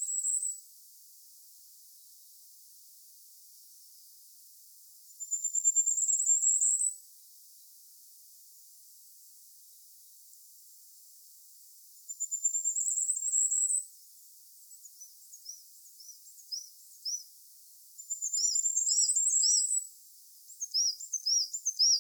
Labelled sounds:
Common Firecrest (Regulus ignicapilla)
- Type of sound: song